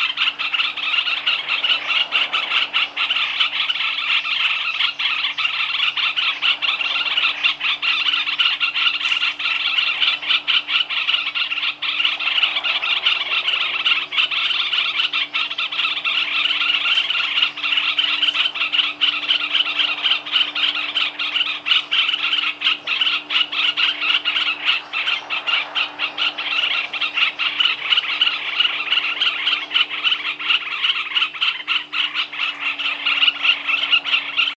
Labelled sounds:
Olive-winged Bulbul (Pycnonotus plumosus)
- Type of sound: alarm call